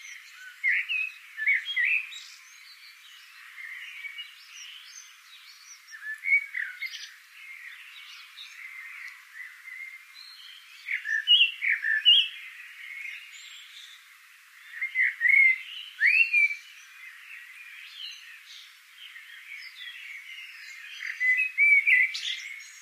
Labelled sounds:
Common Blackbird (Turdus merula)
- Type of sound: song